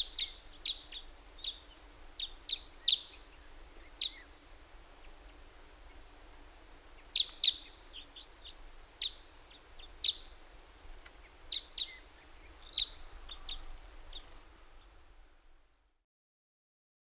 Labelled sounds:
Red Crossbill (Loxia curvirostra)